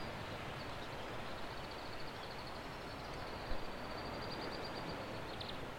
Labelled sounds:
Alpine Swift (Tachymarptis melba)
- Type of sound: call
- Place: Baix Empordà (near Begur), Girona, Catalunya, Spain
- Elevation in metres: 90
- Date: 2020-07-05 11:30